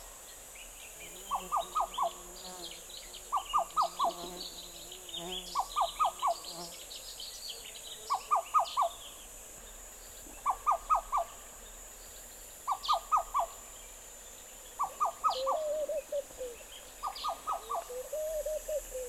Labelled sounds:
Madagascar Cuckoo (Cuculus rochii)
- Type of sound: song